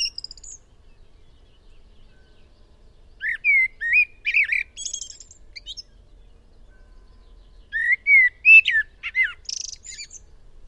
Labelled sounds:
Common Blackbird (Turdus merula)
- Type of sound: song